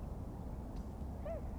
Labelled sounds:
Tundra Swan (Cygnus columbianus)
- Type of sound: call
- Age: adult
- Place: Arrondissement Mechelen (near Bornem), Antwerp, Flanders, Belgium
- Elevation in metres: 0
- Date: 2023-12-07 12:00
- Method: in the hand
- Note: one ind calling to the others while swimming towards them. Got only one call on tape